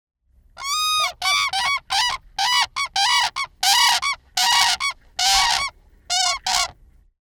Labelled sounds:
Common Crane (Grus grus)
- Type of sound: song
- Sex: female, male
- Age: adult
- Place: Ostrołęka County, Masovian Voivodeship, Poland
- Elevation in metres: 90
- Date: 2020-04-20 19:30